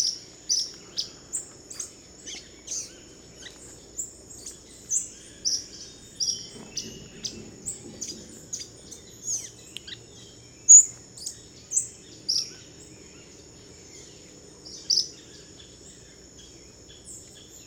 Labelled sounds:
Scaly-breasted Hummingbird (Phaeochroa cuvierii)
- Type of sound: song